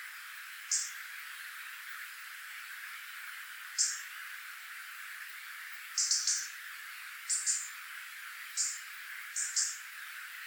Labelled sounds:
European Robin (Erithacus rubecula)
- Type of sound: call